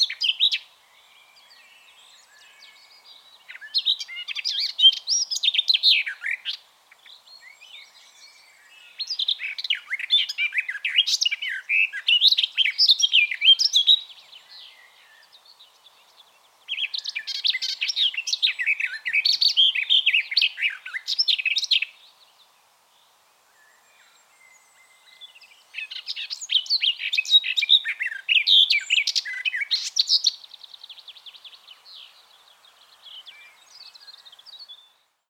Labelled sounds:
Garden Warbler (Sylvia borin)
- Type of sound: song